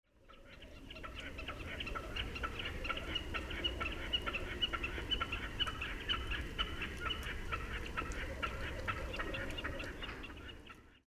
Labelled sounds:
Common Snipe (Gallinago gallinago)
- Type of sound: song
- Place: Uppsala, Uppsala län, Sweden
- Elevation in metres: 40
- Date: 2018-05-06 22:00